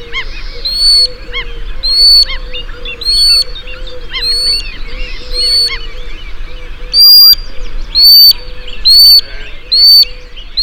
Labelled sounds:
Common Sandpiper (Actitis hypoleucos)